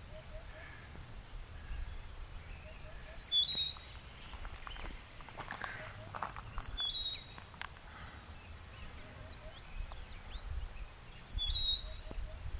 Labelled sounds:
Rufous-naped Lark (Mirafra africana)
- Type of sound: call